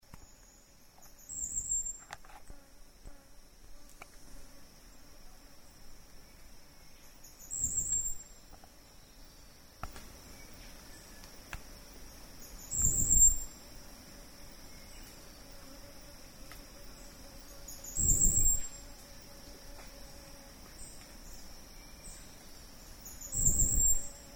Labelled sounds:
Sulawesi Bush Warbler (Locustella castanea)
- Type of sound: song
- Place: Gunung Ambang, Sulawesi, Indonesia
- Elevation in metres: 1300
- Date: 2011-08-17 10:15